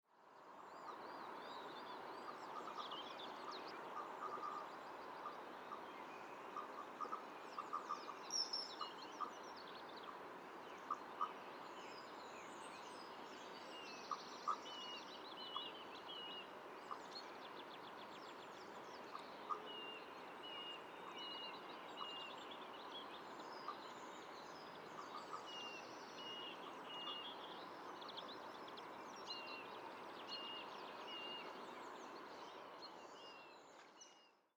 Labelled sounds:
Common Merganser (Mergus merganser)
- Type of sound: song
- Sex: male
- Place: Åreberg, Tibro, Västergötland, Sweden
- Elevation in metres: 110
- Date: 2019-04-15 06:30